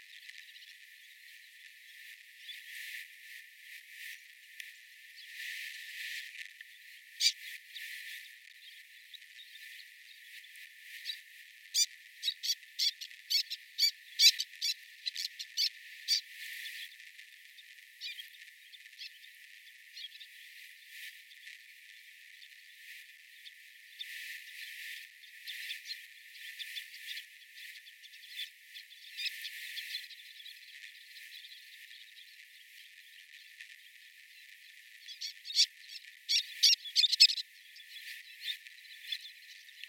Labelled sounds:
Little Tern (Sternula albifrons)